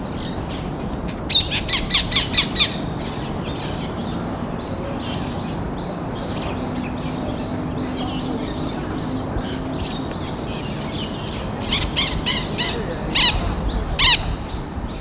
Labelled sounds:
Long-tailed Parakeet (Psittacula longicauda)
- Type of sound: call
- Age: adult
- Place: Mandai Track 7, Singapore
- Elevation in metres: 10
- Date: 2021-06-20 08:00
- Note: Bird perched and calling before taking off with a flock